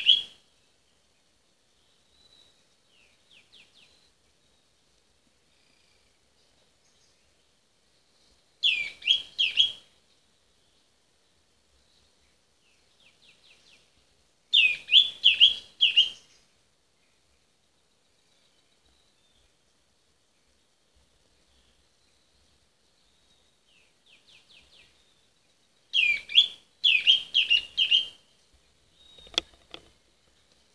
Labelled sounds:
Greenish Schiffornis (Schiffornis virescens)
- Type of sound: song